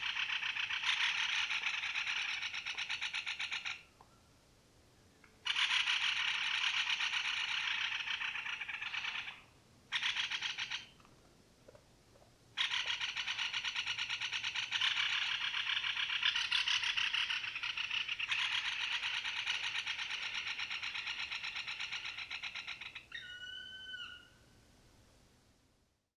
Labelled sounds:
Great Spotted Woodpecker (Dendrocopos major)
- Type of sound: alarm call